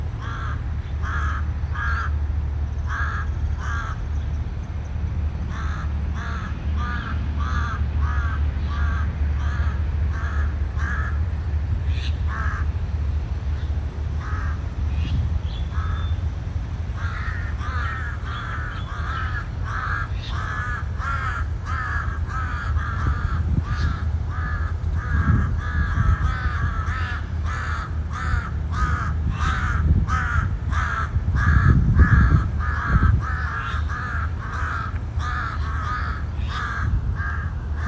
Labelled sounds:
Large-billed Crow (Corvus macrorhynchos)
- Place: Singapore
- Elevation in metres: 50
- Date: 2021-01-17 07:00